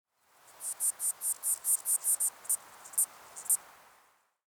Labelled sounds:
Mieg's Saddle Bush-cricket (Neocallicrania miegii)
- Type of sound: calling song
- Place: Monton de Trigo, Segovia, Castilla y León, Spain
- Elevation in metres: 2000
- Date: 2016-08-15 19:05